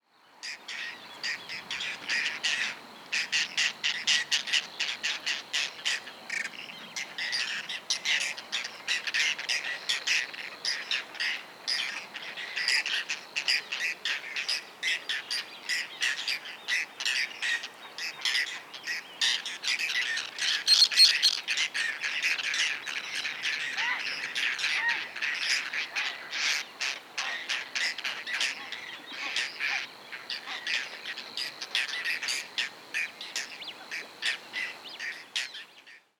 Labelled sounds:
Whiskered Tern (Chlidonias hybrida)
- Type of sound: call, flight call
- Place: Gmina Pszczyna (near Wisła Wielka), Powiat pszczyński, Śląskie, Poland
- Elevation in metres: 240
- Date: 2021-06-30 18:45